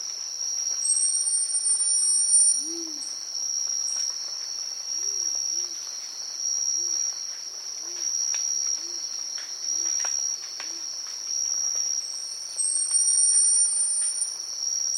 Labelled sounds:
Timor Stubtail (Urosphena subulata)
- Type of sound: call, song
- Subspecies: undescribed
- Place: Mt Manucocco, Atauro Island, East Timor
- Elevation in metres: 900
- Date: 2009-12-27 09:00
- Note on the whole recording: Pseeee Song plus high pitched contact notes, singly or double notes